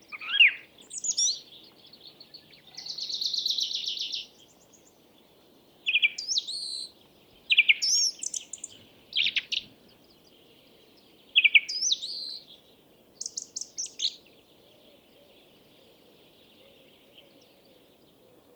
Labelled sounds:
Song Thrush (Turdus philomelos)
- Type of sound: song